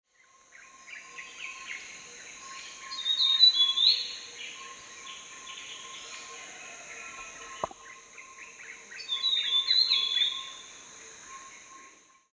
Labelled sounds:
Uganda Woodland Warbler (Phylloscopus budongoensis)
- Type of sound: song
- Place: Main Road, Kakamega Forest, Kenya
- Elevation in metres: 1600
- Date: 2018-11-12 07:30